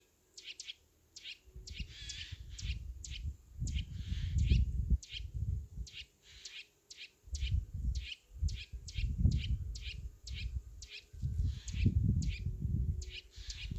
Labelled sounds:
Eurasian Nuthatch (Sitta europaea)
- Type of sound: call
- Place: San Giovanni in Fiore, Province of Cosenza, Calabria, Italy
- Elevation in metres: 950
- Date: 2021-11-23 16:47